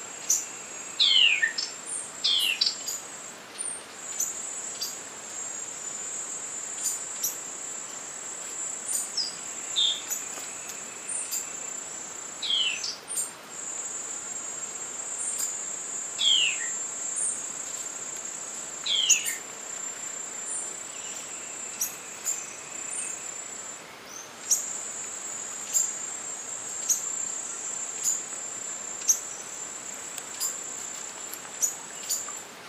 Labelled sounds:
Moustached Wren (Pheugopedius genibarbis)